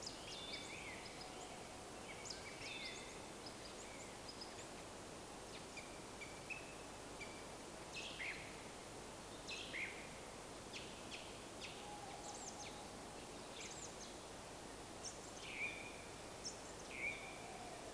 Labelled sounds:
Tawny Owl (Strix aluco)
- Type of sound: song